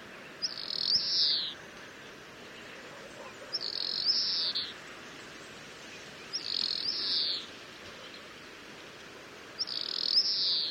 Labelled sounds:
European Greenfinch (Chloris chloris)